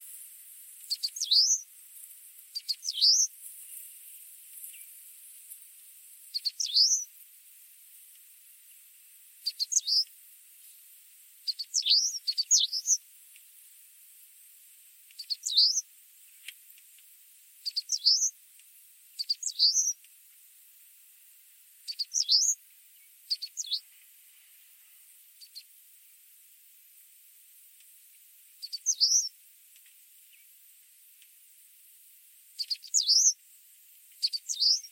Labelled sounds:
Common Waxbill (Estrilda astrild)
- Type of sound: call
- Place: Grahamstown, Western District, Eastern Cape, South Africa
- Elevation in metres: 650
- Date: 2016-02-11 16:30
- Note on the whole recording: Birds seen feeding in some tall grass beside the road on a hillside